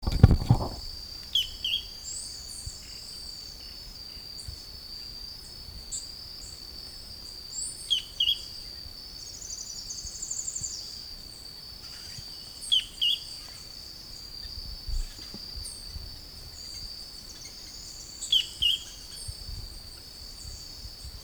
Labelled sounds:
Ferruginous Antbird (Drymophila ferruginea)
- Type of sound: song
- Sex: male
- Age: adult
- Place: São Bento do Sul, Santa Catarina, Brazil
- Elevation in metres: 600
- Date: 2020-04-25 10:00
- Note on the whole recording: APA RIO VERMELHO HUMBOLDT